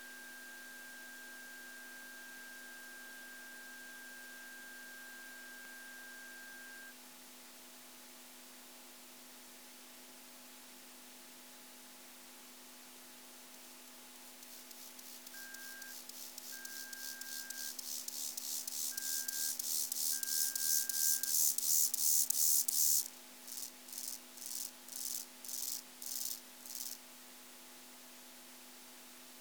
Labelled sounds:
Chorthippus mollis
- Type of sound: calling song